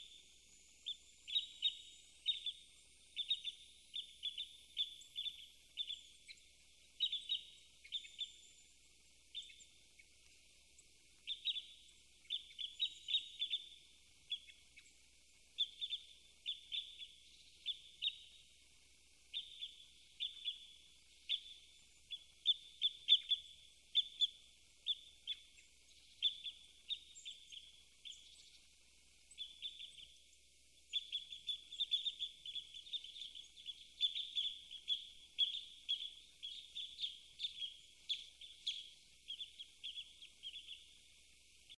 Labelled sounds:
Parrot Crossbill (Loxia pytyopsittacus)
- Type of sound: call